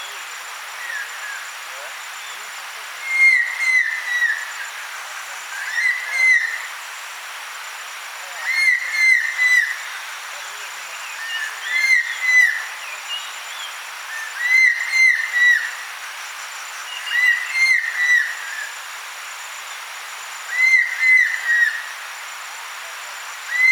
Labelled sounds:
Stork-billed Kingfisher (Pelargopsis capensis)
- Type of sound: call